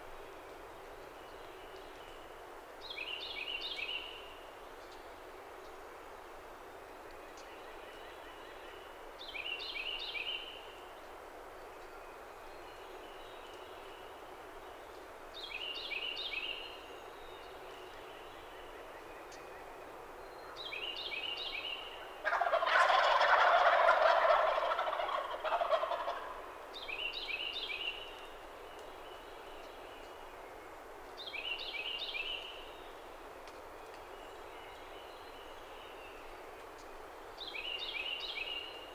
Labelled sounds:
Wild Turkey (Meleagris gallopavo)
- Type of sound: song